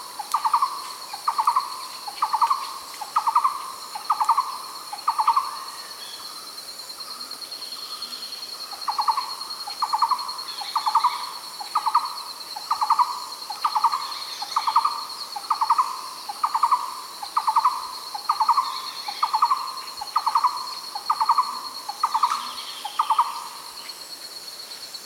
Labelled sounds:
Indochinese Barbet (Psilopogon annamensis)
- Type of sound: song
- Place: Phường 4 (near Thành phố Đà Lạt), Thành phố Đà Lạt, Lâm Đồng, Vietnam
- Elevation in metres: 1400
- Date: 2018-03-27 15:30
- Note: On mixed pine-broadleaf forest ridge